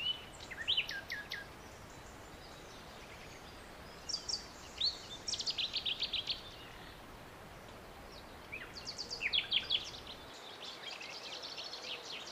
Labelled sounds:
Common Nightingale (Luscinia megarhynchos)
- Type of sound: song